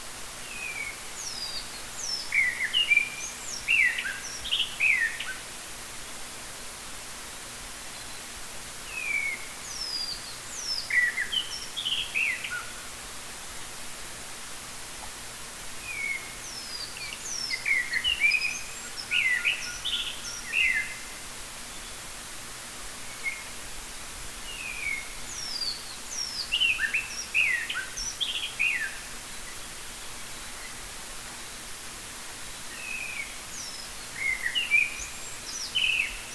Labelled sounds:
Grey Trembler (Cinclocerthia gutturalis)
- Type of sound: song
- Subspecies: macrorhyncha
- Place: Quilesse Forest Reserve, east of Soufriere, St. Lucia, St Lucia
- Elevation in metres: 300
- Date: 1994-04-24
- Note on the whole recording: In rainforest